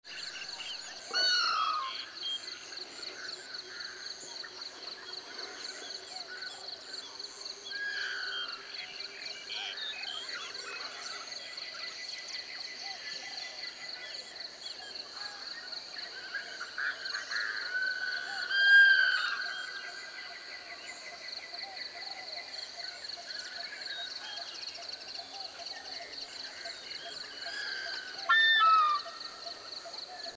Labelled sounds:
White-shouldered Ibis (Pseudibis davisoni)
- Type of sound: call
- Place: Tmat Boey, Preah Vihear Province, Cambodia
- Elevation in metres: 70
- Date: 2012-12-29 06:24